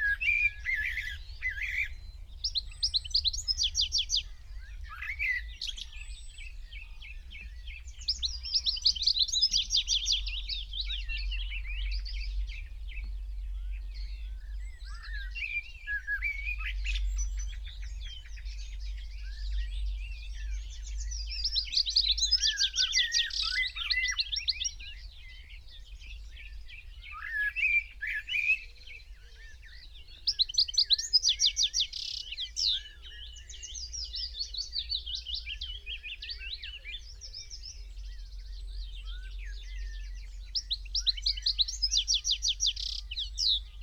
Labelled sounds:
European Goldfinch (Carduelis carduelis)
- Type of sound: song